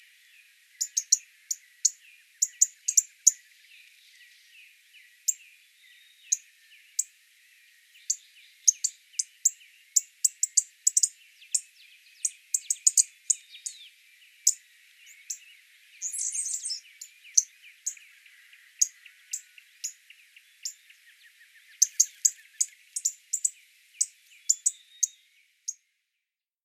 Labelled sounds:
Three-banded Warbler (Basileuterus trifasciatus)
- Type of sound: call
- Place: Rumi Wilco, Vilcabamba, Loja, Ecuador
- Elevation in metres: 1600
- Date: 2014-12-16 07:00